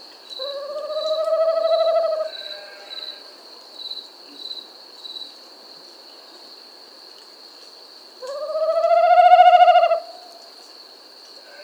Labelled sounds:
Tawny Owl (Strix aluco)
- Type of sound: song